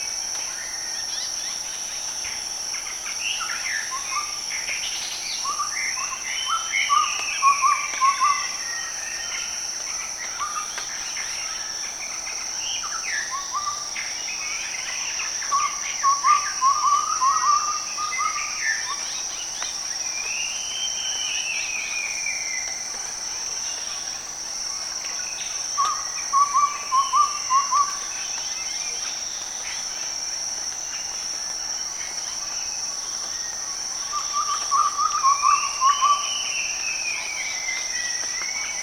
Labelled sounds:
Chestnut-rumped Babbler (Stachyris maculata)
- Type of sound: song